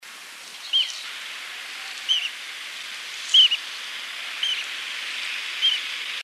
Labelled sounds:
Rufous-chested Plover (Charadrius modestus)
- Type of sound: call
- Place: Puerto Montt city, Llanquihue, Los Lagos, Chile
- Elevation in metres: 2
- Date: 2020-02-24 21:12
- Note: DCB 797-10b